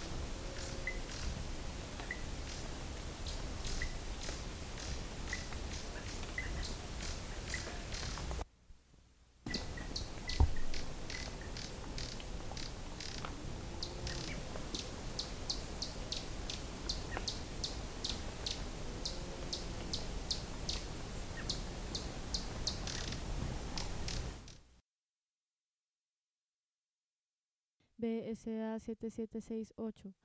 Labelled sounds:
Tourmaline Sunangel (Heliangelus exortis)